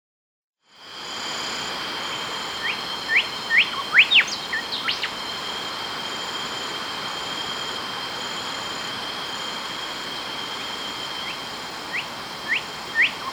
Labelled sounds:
Golden-backed Whistler (Pachycephala aurea)
- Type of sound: call, song
- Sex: male
- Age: adult
- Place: south of OK Menga road, North Fly, Western Province, Papua New Guinea
- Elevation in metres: 500
- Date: 1993-10-10 07:10
- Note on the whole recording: Cut 1 is natural. You can hear the bird moving away at the end of the cut, and cuts 2/3 show his reaction to playback as he returned from some distance